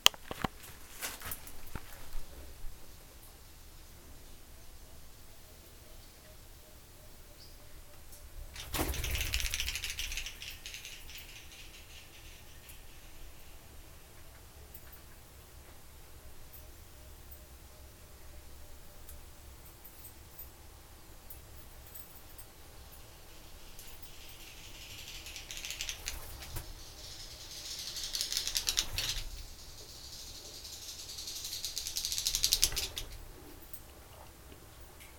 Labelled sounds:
Ameline Swiftlet (Aerodramus amelis)
- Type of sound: masl approx echo location
- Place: Dinigat Island, Philippines
- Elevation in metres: 5
- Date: 2018-05-25 11:30
- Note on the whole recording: Medium size dark swift -bluish-black back no white rump. Echo locating on exiting a cave